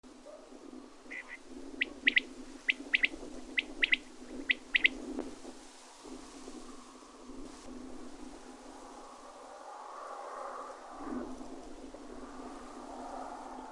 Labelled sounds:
Common Quail (Coturnix coturnix)
- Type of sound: song
- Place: Elton Common, Derbyshire, United Kingdom
- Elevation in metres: 300
- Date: 2009-07-12 09:05